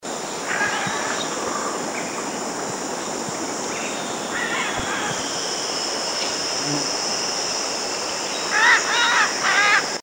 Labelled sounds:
Military Macaw (Ara militaris)
- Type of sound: flight call
- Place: Amazonia Lodge, Alto Madre de Dios, Peru
- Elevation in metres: 500
- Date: 2004-05-08